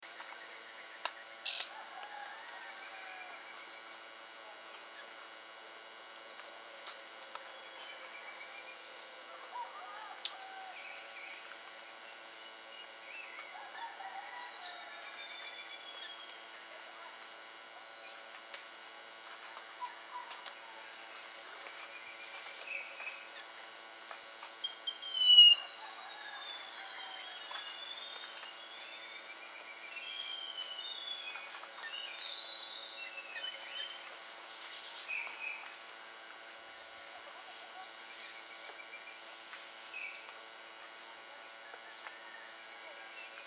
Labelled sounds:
Rufous-headed Tailorbird (Phyllergates heterolaemus)
- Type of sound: song
- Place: Mindanao; Mt. Kitanglad, Philippines
- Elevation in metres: 2400
- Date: 2010-04-15